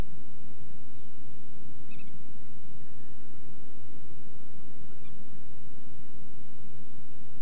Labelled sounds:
Black-tailed Godwit (Limosa limosa)
- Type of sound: nocturnal flight call
- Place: Carne, Wexford, County Wexford, Ireland
- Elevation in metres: 0
- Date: 2022-07-27 00:00